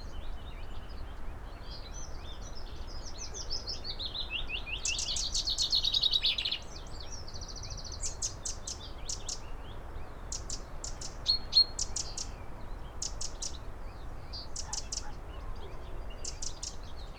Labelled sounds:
Common Chaffinch (Fringilla coelebs)